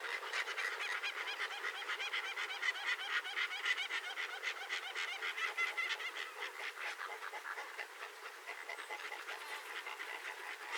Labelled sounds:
Antarctic Petrel (Thalassoica antarctica)
- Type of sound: call, song
- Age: adult
- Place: Svarthamaren, Dronning Maud Land, Antarctica
- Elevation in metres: 1600
- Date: 2022-11-24 10:00
- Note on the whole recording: Recorder left ab 24h in colony of petrels in Antarctica, the recording is not filtered - only reduced volume to ab. -2db (normalized) AND 250 HZ HUM. A great thanks to my colleagues at Norwegian Polar Institute for bringing the equipment out in field!